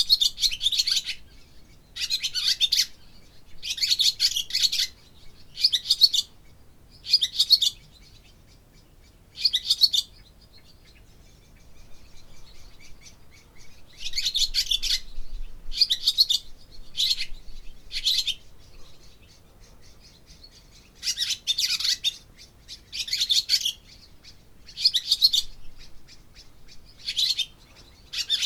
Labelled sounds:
Barn Swallow (Hirundo rustica)
- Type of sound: call